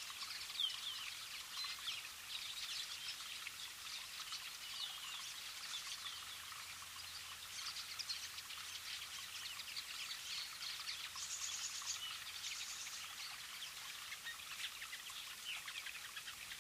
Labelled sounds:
Common Linnet (Linaria cannabina)